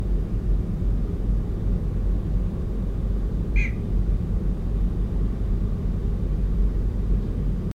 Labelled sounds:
Little Bittern (Ixobrychus minutus)
- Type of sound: nocturnal flight call
- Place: Devesa de L'Albufera, Valencia, Spain
- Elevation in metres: 0
- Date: 2022-08-10 03:30